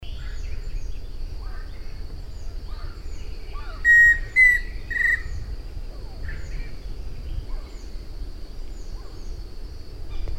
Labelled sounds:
Pheasant Cuckoo (Dromococcyx phasianellus)
- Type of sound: song
- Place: Colonia Dalmacia (Riacho Monte Lindo), Argentina
- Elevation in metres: 60
- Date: 2014-09-08 07:30
- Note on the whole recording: BLL439-16. López-Lanús y Mencia (2017) Diversidad, abundancia y estado de conservación de las aves de los riachos Monte Lindo y Pilagá en el este de la provincia de Formosa, Argentina. Nótulas Faunísticas. Segunda Serie